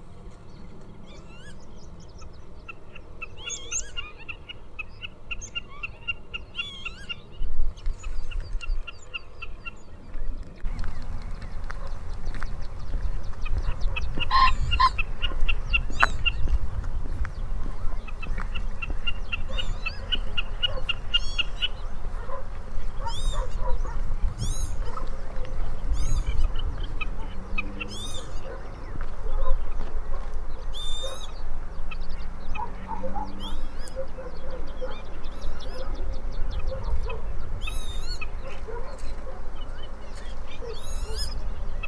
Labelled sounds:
Common Snipe (Gallinago gallinago)
- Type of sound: song